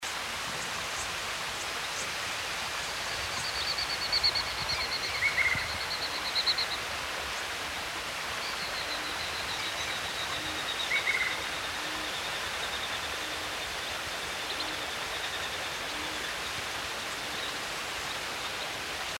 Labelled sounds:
Paramillo Tapaculo (Scytalopus canus)
- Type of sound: song
- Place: Antioquia: Páramo de Frontino camp 1, Colombia
- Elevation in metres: 3300
- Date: 2004-08-11 6:03
- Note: Tape ref. B 136